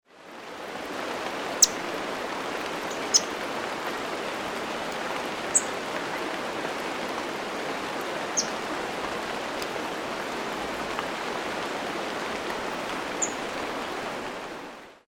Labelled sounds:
Rufous-crested Tanager (Creurgops verticalis)
- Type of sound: call
- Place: Napo: upper Cordillera de los Huacamayos, Ecuador
- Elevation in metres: 2000
- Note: Moore et al. 2013: Bird Sounds of Ecuador DVD 2nd interval shortened 5s